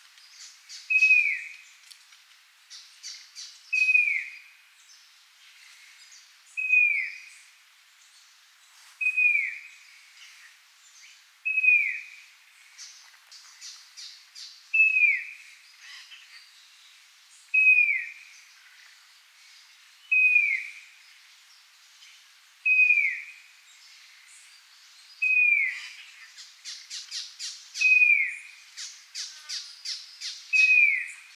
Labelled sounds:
Slaty-capped Shrike-Vireo (Vireolanius leucotis)
- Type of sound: song